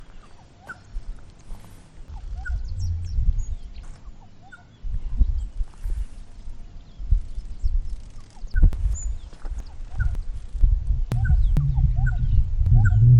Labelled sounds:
Black-headed Oriole (Oriolus larvatus)
- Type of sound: call
- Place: Kolwezi, Katanga, Congo (Democratic Republic)
- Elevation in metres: 1500
- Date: 2018-03-31 08:00
- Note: Miombo scrub habitat